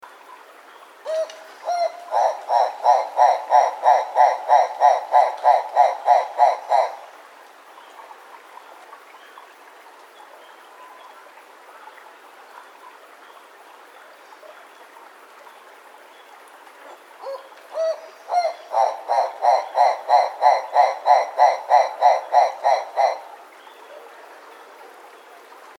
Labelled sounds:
Livingstone's Turaco (Tauraco livingstonii)
- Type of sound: song
- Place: Ruo Gorge, Mt Mulanje, Southern Region, Malawi
- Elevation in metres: 1100
- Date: 2023-09-29